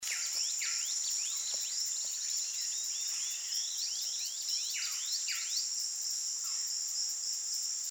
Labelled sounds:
White-throated Jacamar (Brachygalba albogularis)
- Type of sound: song
- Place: Hacienda Concepcion, Madre de Dios, Peru
- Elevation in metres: 200
- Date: 2013-12-06 06:30
- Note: Response to playback from six birds sitting on dead branches (departing after this vocalization) at edge of Guadua-dominated break in canopy of secondary terra firme forest. Same birds as in XC158313